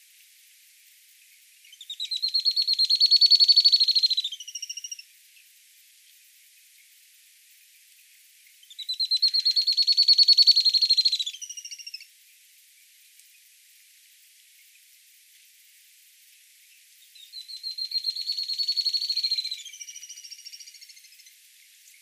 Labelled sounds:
Itatiaia Spinetail (Asthenes moreirae)
- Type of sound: song
- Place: Itatiaia National Park - Agulhas Negras road, Brazil
- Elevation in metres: 2100
- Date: 2015-10-07 11:40